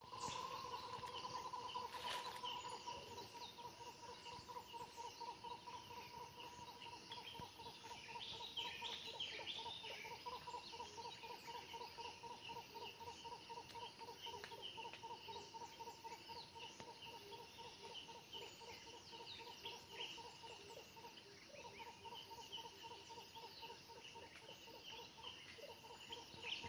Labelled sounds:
Great Blue Turaco (Corythaeola cristata)
- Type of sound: call
- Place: Minziro Forest Reserve, Missenyi, Kagera Region, Tanzania
- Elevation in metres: 1300
- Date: 2023-03-19 15:43